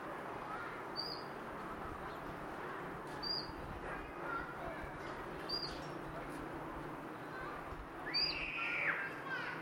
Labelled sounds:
Common Chiffchaff (Phylloscopus collybita)
- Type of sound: call
- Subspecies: tristis
- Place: Minab, Hormozgan Province, Iran
- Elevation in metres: 40
- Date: 2019-02-06 17:00